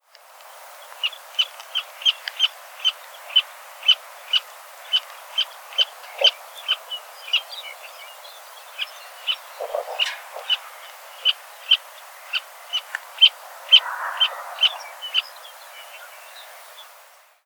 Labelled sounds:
Semipalmated Plover (Charadrius semipalmatus)
- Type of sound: call
- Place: United States St. Paul Island, Alaska, United States
- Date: 2012-06-16 22:18